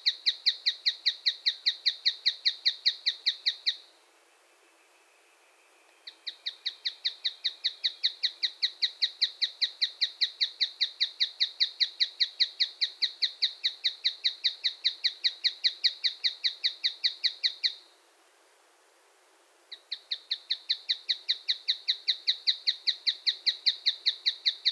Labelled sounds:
Mouse-colored Tapaculo (Scytalopus speluncae)
- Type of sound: song